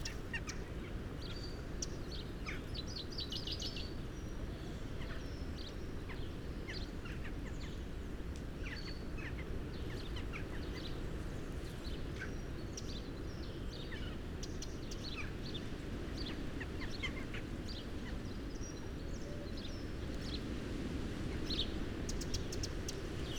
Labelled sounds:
Western Jackdaw (Coloeus monedula)
- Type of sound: call, flight call
- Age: adult
- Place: Ryedale District, (near Helperthorpe) North Yorkshire, England, United Kingdom
- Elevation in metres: 80
- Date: 2012-02-19 08:32
- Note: Jackdaw call ... dpa 4060s in parabolic to MixPre3 ... not edited ... background noise